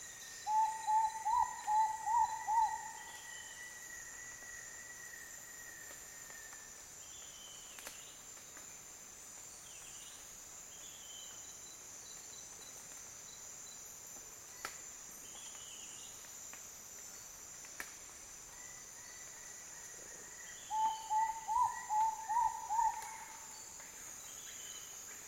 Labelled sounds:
Spotted Antpitta (Hylopezus macularius)
- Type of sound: song